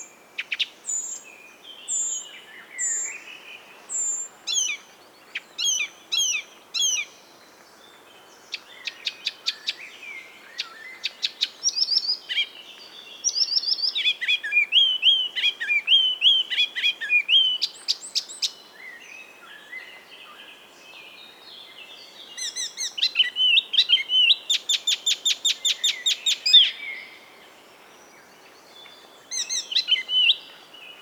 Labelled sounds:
Icterine Warbler (Hippolais icterina)
- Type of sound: song